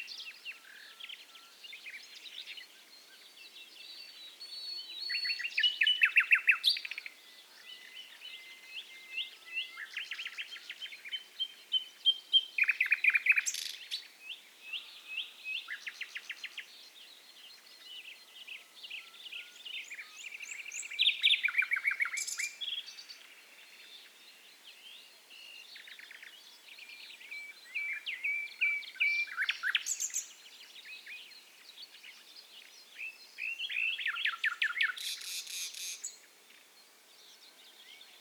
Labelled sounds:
Common Nightingale (Luscinia megarhynchos)
- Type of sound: song